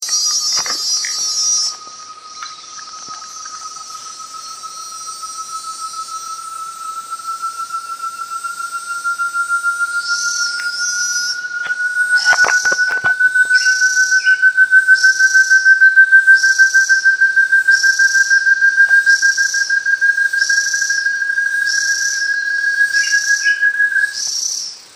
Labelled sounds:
Cryptic Antthrush (Chamaeza meruloides)
- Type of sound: song
- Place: Itatiaia National Park, Rio de Janeiro, Brazil
- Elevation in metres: 1700
- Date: 2021-09-25 11:31